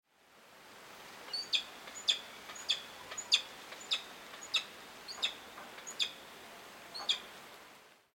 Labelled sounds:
Peregrine Falcon (Falco peregrinus)
- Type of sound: call
- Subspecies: tundrius
- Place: Mana, village, French Guiana
- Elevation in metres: 2
- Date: 2009-11-28
- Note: natural recording ; calls by an adult tundrinus on wintering grounds, at dusk. Probably interferences with a pandion haliaetus roosting on the same pylon